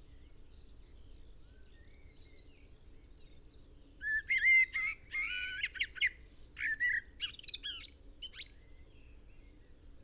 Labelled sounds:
Common Blackbird (Turdus merula)
- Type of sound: song